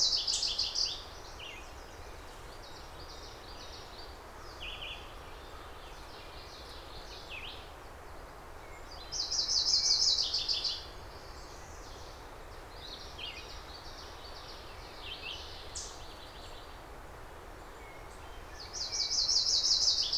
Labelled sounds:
MacGillivray's Warbler (Geothlypis tolmiei)
- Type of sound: song